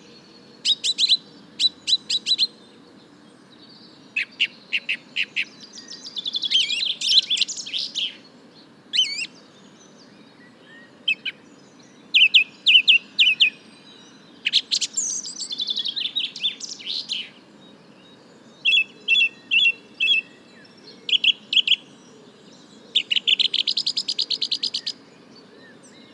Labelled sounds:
Song Thrush (Turdus philomelos)
- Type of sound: song